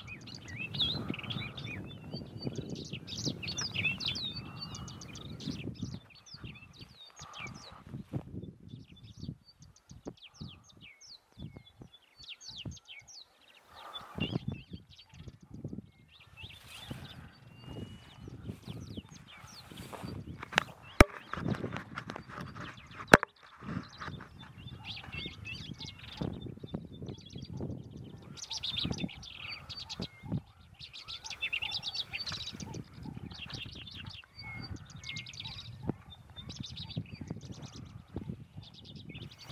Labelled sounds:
Melodious Lark (Mirafra cheniana)
- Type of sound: call, imitation
- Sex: male
- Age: adult
- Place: Cypherwater, Brandfort, Free State, South Africa
- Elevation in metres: 1500
- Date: 2016-09-20 07:30